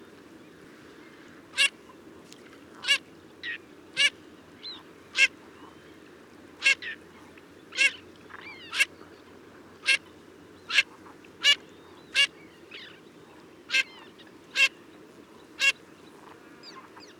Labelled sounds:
Garganey (Spatula querquedula)
- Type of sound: call
- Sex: female
- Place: Zvejsola, Nagļu pagasts, Latvia
- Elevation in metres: 90
- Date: 2007-07-14 21:23
- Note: Female with ducklings